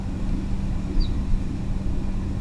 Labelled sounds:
Ortolan Bunting (Emberiza hortulana)
- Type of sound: nocturnal flight call
- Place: Skanörs södra stadspark, Vellinge Municipality, Skåne län, Sweden
- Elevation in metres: 0
- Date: 2020-08-18 02:51